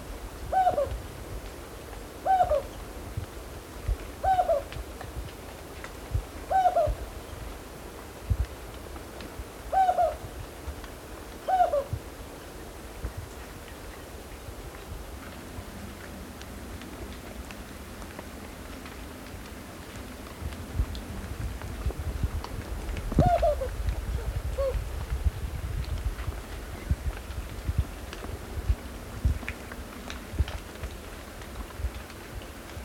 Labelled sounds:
Jocotoco Antpitta (Grallaria ridgelyi)